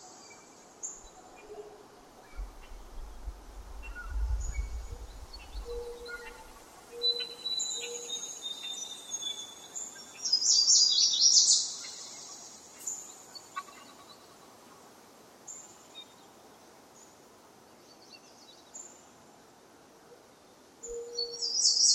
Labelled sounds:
American Yellow Warbler (Setophaga aestiva)